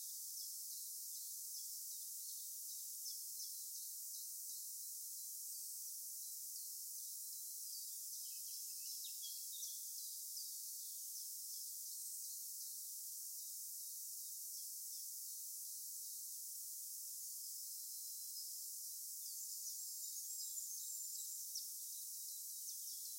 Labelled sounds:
Goldcrest (Regulus regulus)
- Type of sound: song